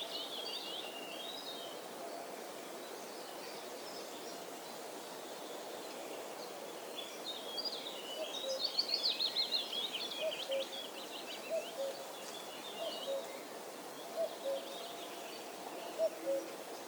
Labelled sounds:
Eurasian Blackcap (Sylvia atricapilla)